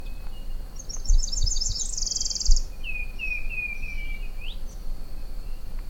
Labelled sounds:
Black-and-white Becard (Pachyramphus albogriseus)
- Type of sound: dawn song
- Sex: male
- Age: adult
- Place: Reserva Forestal El Zarza, Yantzaza Canton, Zamora Chinchipe, Ecuador
- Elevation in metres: 1600
- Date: 2021-08-09 06:00
- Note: Natural song (no playback used), just after dawn. Recorded from the mining road c. 100m after the Y in mature forest